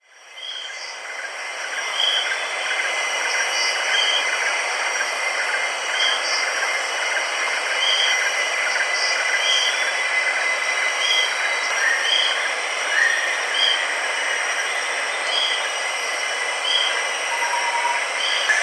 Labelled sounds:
Hairy-backed Bulbul (Tricholestes criniger)
- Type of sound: begging call
- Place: Trail to Krung Ching Waterfall, Khao Luang National Park, Thailand
- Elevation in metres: 300
- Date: 2014-05-21 10:00